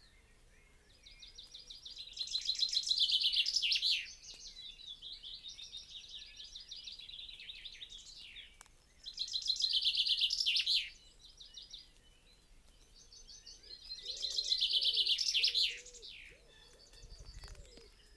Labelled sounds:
Common Chaffinch (Fringilla coelebs)
- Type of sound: song